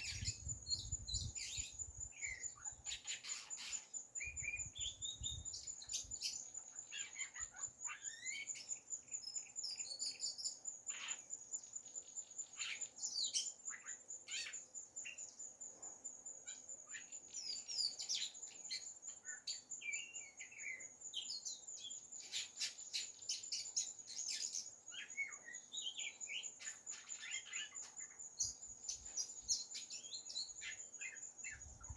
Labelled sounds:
Mocking Cliff Chat (Thamnolaea cinnamomeiventris)